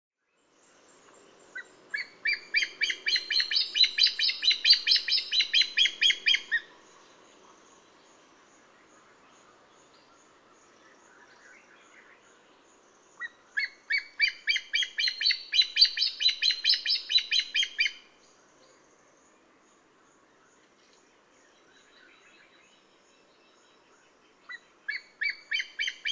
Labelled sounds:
African Pied Hornbill (Lophoceros fasciatus)
- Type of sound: call
- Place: Abuko Nature Reserve, Gambia
- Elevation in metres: 10
- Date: 2018-06-19 11:00